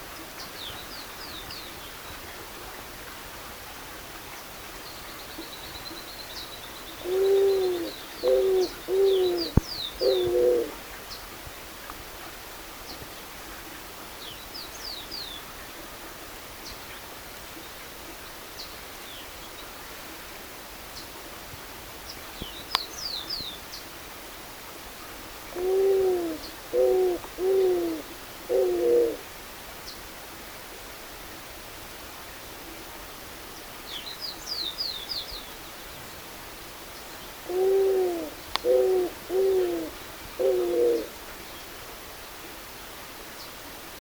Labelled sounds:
Eared Dove (Zenaida auriculata)
- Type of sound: song